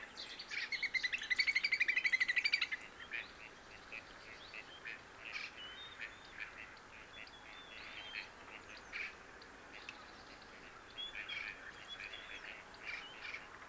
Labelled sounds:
Little Grebe (Tachybaptus ruficollis)
- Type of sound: call
- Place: Westhay Moor, Somerset, England, United Kingdom
- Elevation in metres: 10
- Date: 2020-10-01 08:11
- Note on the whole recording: Typical bubbling call from a Little Grebe swimming to the side of the open water. Recorded from a hide with an Olympus LS-12 and Sennheiser ME66. The hide helped to reduce the sound of vehicles in the background. I reduced it further with some light editing below 1000 Hz